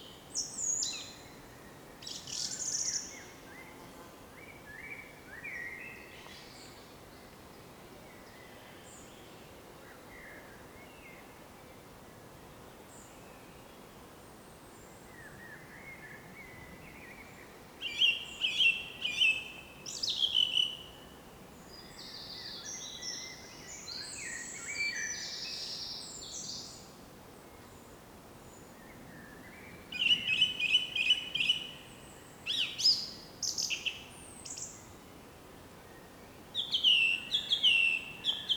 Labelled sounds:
Song Thrush (Turdus philomelos)
- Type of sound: song